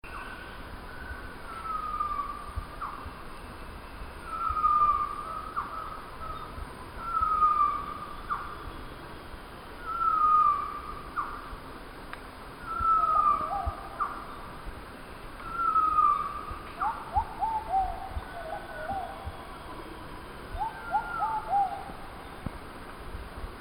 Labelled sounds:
Pavonine Quetzal (Pharomachrus pavoninus)
- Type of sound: song
- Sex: male
- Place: Machadinho d'Oeste, Rondônia, Brazil
- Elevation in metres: 120
- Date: 2014-01-27 08:30